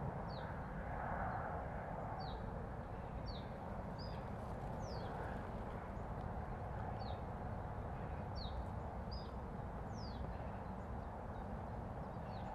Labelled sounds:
Common Reed Bunting (Emberiza schoeniclus)
- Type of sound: song